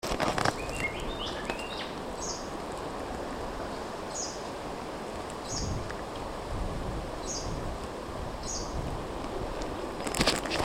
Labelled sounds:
Fiji Whistler (Pachycephala vitiensis)
- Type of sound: song
- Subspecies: torquata
- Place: Des Vouex Peak Road, Fiji
- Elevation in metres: 750
- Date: 2013-09-17 10:30